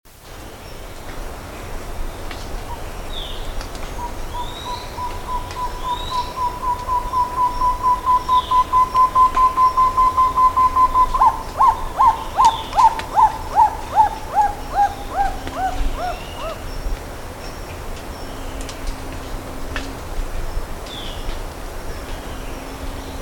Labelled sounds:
Short-tailed Antthrush (Chamaeza campanisona)
- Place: Territorio Kofán, Cuenca alta de los ríos Rumiyaco y Ranchería-Maloca Taita Querubín, Colombia
- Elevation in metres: 800
- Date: 1998-01-09